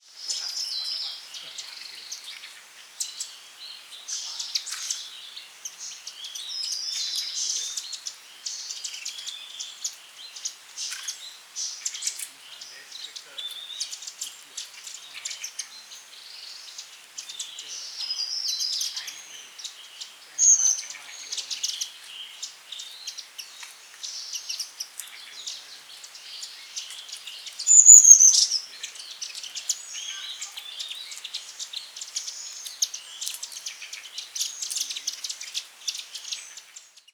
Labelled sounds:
Rufous-winged Fulvetta (Schoeniparus castaneceps)
- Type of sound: call
- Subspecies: exul
- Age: adult
- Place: Upper Border Police Checkpoint, Doi Lang, Thailand
- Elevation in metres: 2000
- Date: 2021-12-25 14:00